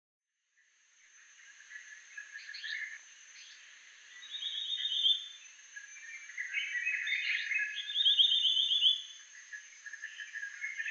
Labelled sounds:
Red-bellied Paradise Flycatcher (Terpsiphone rufiventer)
- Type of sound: song
- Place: Mad Man's crossing, Jimbe drainage, North-western province, Zambia
- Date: 2019-09-23 06:00